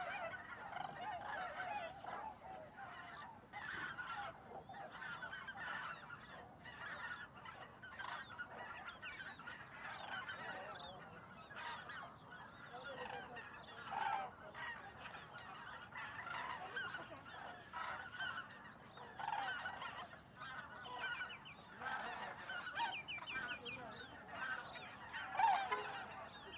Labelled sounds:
Tundra Swan (Cygnus columbianus)
- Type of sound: call